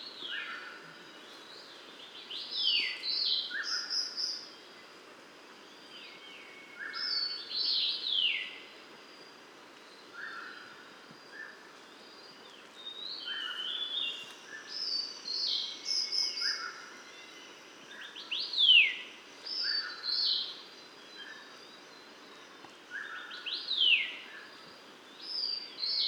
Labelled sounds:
Steere's Liocichla (Liocichla steerii)
- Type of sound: call